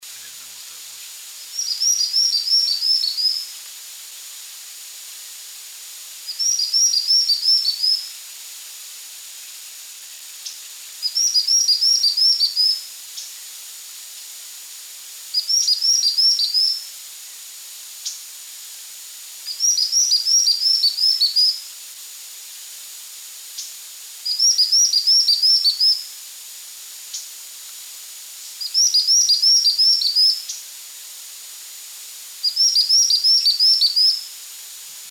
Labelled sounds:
White-bibbed Antbird (Myrmoderus loricatus)
- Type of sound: song
- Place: Itatiaia National Park. Rio Maromba trail, Brazil
- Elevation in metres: 1200
- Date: 1997-05-24 06:50